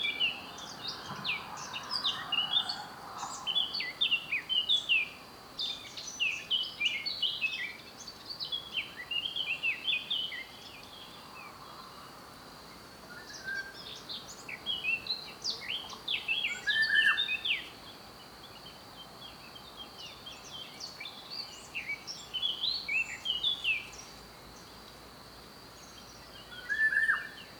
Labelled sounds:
Eurasian Blackcap (Sylvia atricapilla)
- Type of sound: song